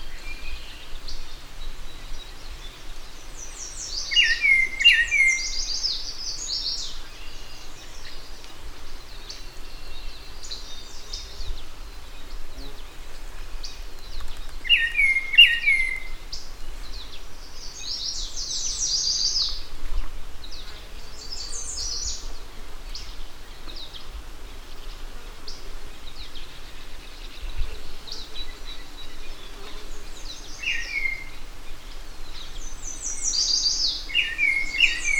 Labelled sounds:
Baltimore Oriole (Icterus galbula)